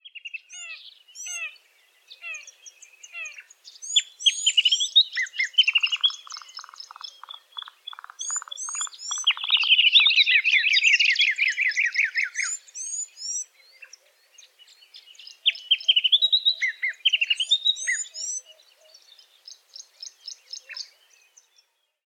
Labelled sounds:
Brown-crowned Tchagra (Tchagra australis)
- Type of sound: call
- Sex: male, uncertain
- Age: adult
- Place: City of Matlosana (near Klerksdorp), Southern DC, North West, South Africa
- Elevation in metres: 1400
- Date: 2021-11-20 05:30
- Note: Calling from well developed acacia thornveld